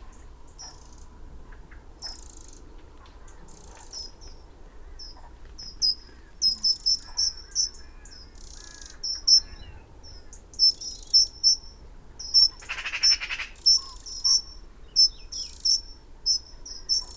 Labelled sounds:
Dunnock (Prunella modularis)
- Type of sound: call